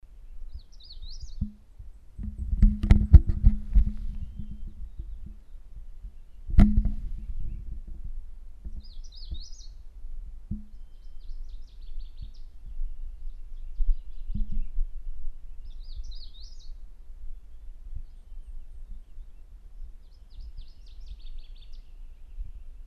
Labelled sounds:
Magnolia Warbler (Setophaga magnolia)
- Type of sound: call, song
- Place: Division No. 4, Subd. E (near Cape Saint George), Division No. 4, Newfoundland and Labrador, Canada
- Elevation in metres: 220
- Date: 2015-07-10 09:00